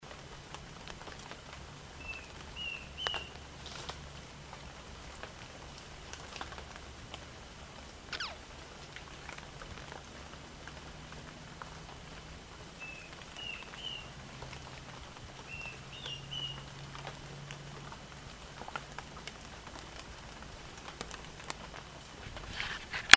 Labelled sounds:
Cundinamarca Antpitta (Grallaria kaestneri)
- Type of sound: song
- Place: farallones de Medina, cundinamarca, Colombia
- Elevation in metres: 1900
- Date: 2011-10-05 08:00